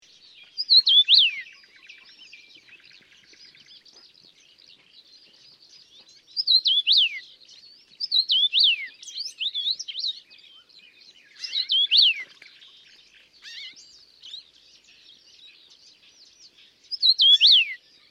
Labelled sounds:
Common Rosefinch (Carpodacus erythrinus)
- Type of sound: song
- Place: Poland Siemanowká lake, Poland
- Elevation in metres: 150
- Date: 2012-05-27 00:00